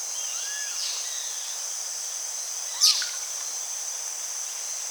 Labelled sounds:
Green-and-rufous Kingfisher (Chloroceryle inda)
- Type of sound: flight call
- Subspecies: inda
- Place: Sani Lodge, Sucumbíos, Ecuador
- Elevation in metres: 240
- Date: 2019-06-09 17:00